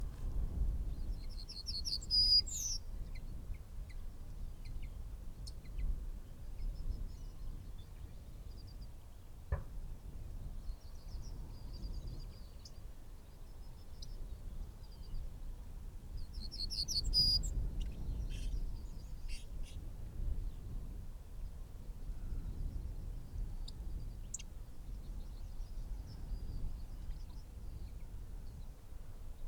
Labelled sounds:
Yellowhammer (Emberiza citrinella)
- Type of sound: song
- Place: Ryedale (near West Lutton), North Yorkshire, England, United Kingdom
- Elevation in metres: 100
- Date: 2015-02-20 07:37